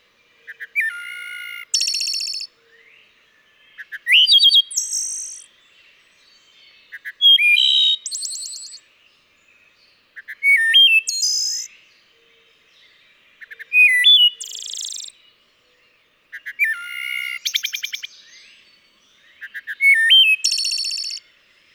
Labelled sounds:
Wood Thrush (Hylocichla mustelina)
- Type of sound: dawn song